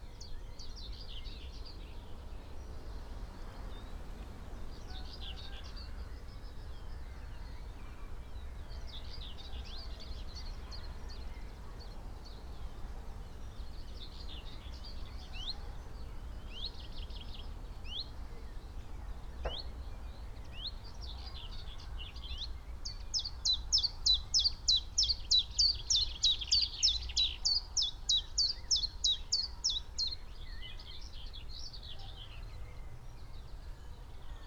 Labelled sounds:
Common Chiffchaff (Phylloscopus collybita)